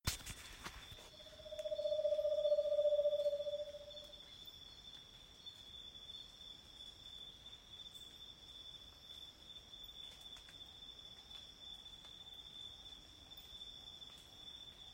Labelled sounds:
Curl-crested Manucode (Manucodia comrii)
- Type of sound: song
- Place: D'entrecasteaux Islands, Milne Bay Province, Papua New Guinea
- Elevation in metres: 1000
- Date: 2019-08-11 12:00